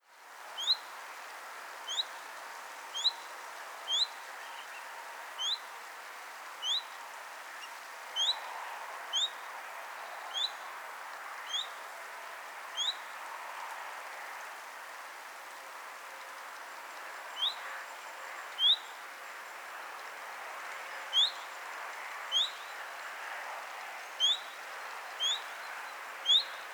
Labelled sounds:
Common Redstart (Phoenicurus phoenicurus)
- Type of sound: call
- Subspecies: phoenicurus
- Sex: male
- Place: La Couvertoirade, Aveyron, Occitanie, France
- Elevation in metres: 700
- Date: 2017-08-09 08:55